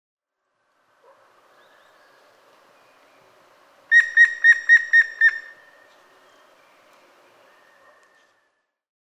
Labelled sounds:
Grey-headed Woodpecker (Picus canus)
- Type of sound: call
- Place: Sattal, Nainital, Uttarakhand, India
- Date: 2019-04-15 09:00